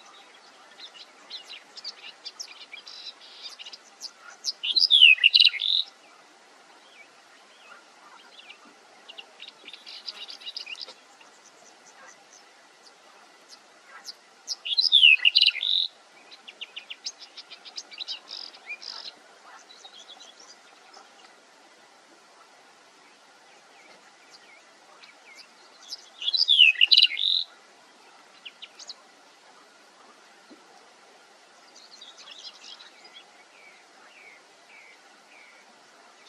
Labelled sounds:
Black-headed Bunting (Emberiza melanocephala)
- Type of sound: song